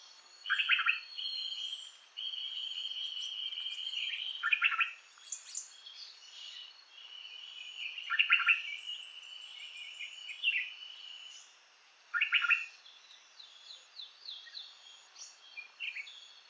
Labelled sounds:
Stripe-throated Bulbul (Pycnonotus finlaysoni)